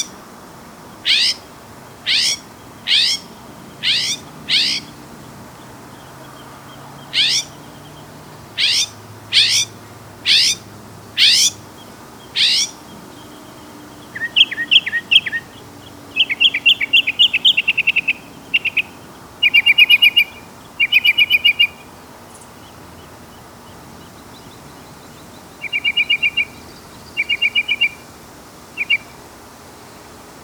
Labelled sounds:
Northern Mockingbird (Mimus polyglottos)
- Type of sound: song